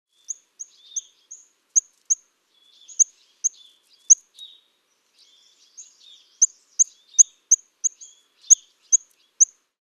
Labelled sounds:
Ashy-throated Warbler (Phylloscopus maculipennis)
- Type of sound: call
- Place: Chopta, Kedarnath NP, Uttarakhand, India
- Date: 2019-04-18 08:00